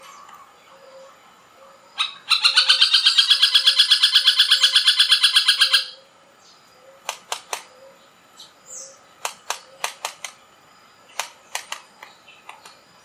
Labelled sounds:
Little Woodpecker (Veniliornis passerinus)
- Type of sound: song
- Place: Reserva do Setor Sítio de Recreio Caraíbas-Goiânia, Goiás, Brazil
- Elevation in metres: 750
- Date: 2020-03-30 7:42